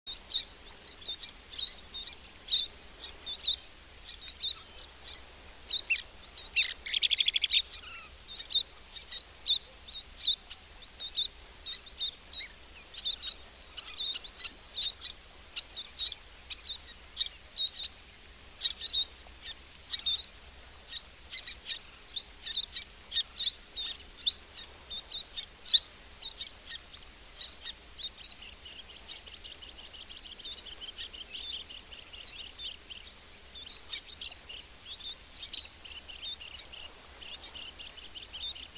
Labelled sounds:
Little Tern (Sternula albifrons)
- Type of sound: begging call, flight call
- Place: salinas de bonanza, sanlúcar de barrameda, cádiz, andalucía, Spain
- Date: 2016-08-07